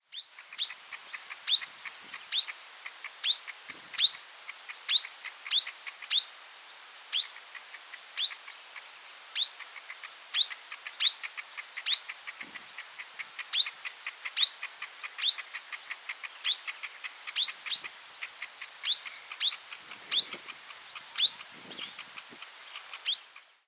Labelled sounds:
Dark-backed Weaver (Ploceus bicolor)
- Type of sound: call, contact call
- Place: Near Shaw Park, Bathurst district, Eastern Cape, South Africa
- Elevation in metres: 280
- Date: 2021-05-23 09:56